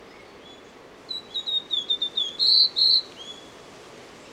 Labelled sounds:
Rose Robin (Petroica rosea)
- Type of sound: song
- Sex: male
- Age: adult
- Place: O'Reilly, Scenic Rim Regional, Queensland, Australia
- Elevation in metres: 900
- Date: 2019-11-18 06:00